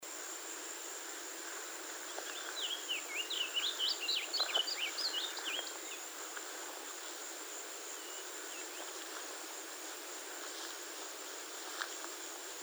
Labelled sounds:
Grey-crowned Yellowthroat (Geothlypis poliocephala)
- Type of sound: song
- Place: Mexico Rancho Cielito, Tamaulipas, Mexico
- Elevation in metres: 140
- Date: 1991-08-02